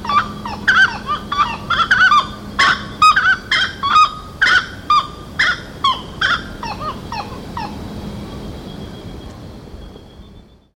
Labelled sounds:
Grey-cowled Wood Rail (Aramides cajaneus)